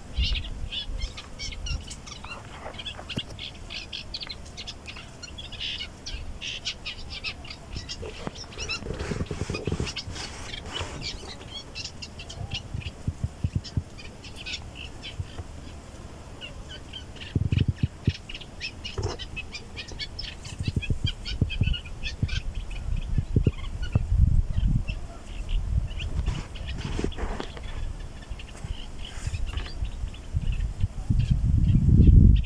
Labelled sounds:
Eurasian Reed Warbler (Acrocephalus scirpaceus)